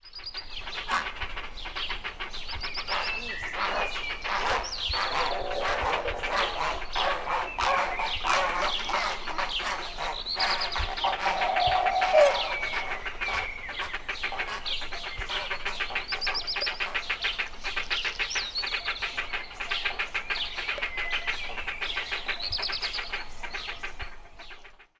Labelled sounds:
Grey Heron (Ardea cinerea)
- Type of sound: flight call
- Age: adult
- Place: San Miguel (near Villablino), León, Castilla y León, Spain
- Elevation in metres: 1000
- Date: 2023-05-15 06:45